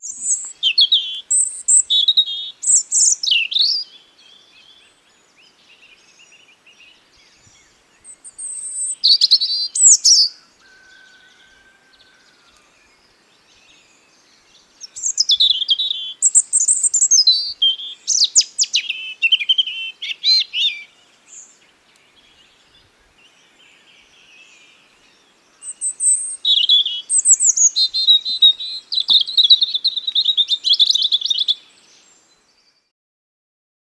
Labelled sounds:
European Robin (Erithacus rubecula)
- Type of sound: song
- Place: Teignbridge District (near Bovey Tracey), Devon, England, United Kingdom
- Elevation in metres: 280
- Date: 2017-03-11 06:30